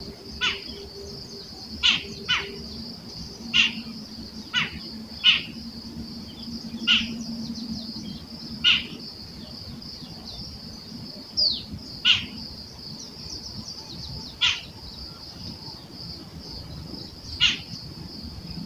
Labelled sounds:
Jungle Babbler (Argya striata)
- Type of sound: call
- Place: Chauma Farah, Mathura, Uttar Pradesh, India
- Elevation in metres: 170
- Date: 2021-10-22 08:00